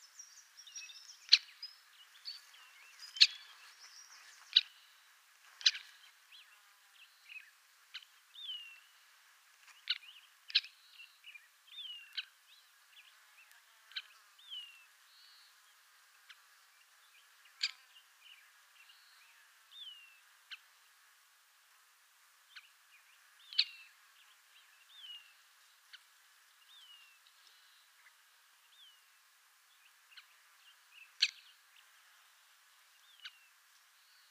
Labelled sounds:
California Thrasher (Toxostoma redivivum)
- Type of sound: call